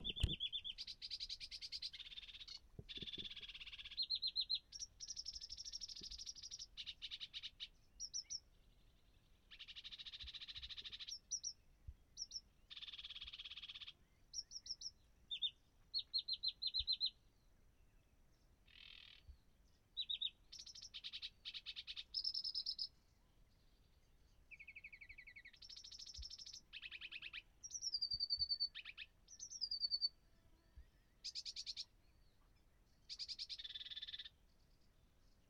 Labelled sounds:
Sedge Warbler (Acrocephalus schoenobaenus)
- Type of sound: song
- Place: Uppsala, Uppsala län, Sweden
- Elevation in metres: 10
- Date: 2020-06-29 00:30